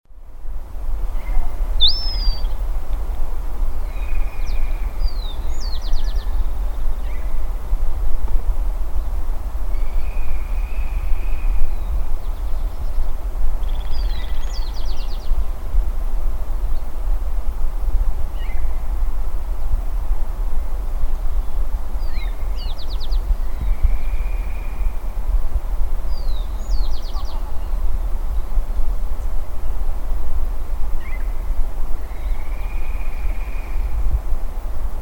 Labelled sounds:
Taczanowski's Tinamou (Nothoprocta taczanowskii)
- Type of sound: song
- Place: Mollebamba, Cusco, Peru
- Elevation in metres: 3300
- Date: 2009-02-15 17:35